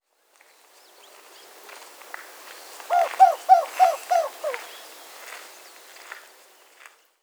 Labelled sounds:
White-throated Tapaculo (Scelorchilus albicollis)
- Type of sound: call
- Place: Quebrada de Cordova, Chile
- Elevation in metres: 50
- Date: 2023-12-15 18:30